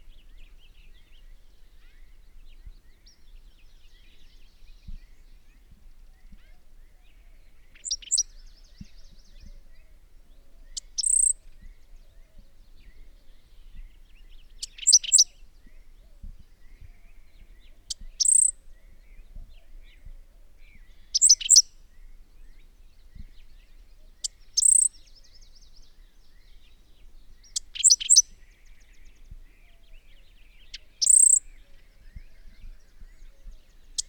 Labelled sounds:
Five-striped Sparrow (Amphispizopsis quinquestriata)
- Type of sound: song